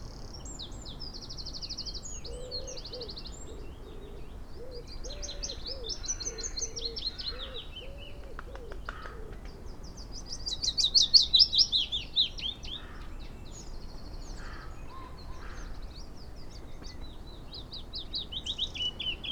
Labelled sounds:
Willow Warbler (Phylloscopus trochilus)
- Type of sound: song